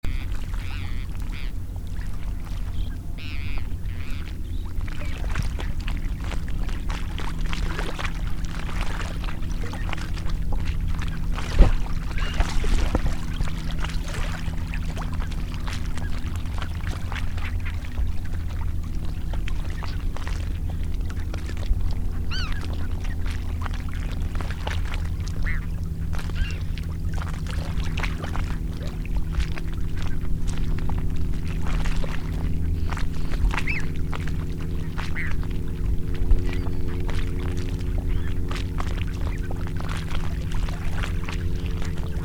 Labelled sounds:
Bonaparte's Gull (Chroicocephalus philadelphia)
- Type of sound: call
- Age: adult
- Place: Mecca, Riverside County, California, United States
- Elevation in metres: -70
- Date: 2020-01-01 11:30
- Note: There is currently close to 1000 Bonaparte's Gulls at this location at the Salton Sea. The little harbor must have more fresh water as many birds come in to the harbor to bathe and drink. There was about 100 BOGUs in the harbor at all times, but groups went out to sea to gather in groups about 30 meters off shore. As the birds flushed for whatever reason it would get loud with their calls; yet then they would get suddenly quiet as well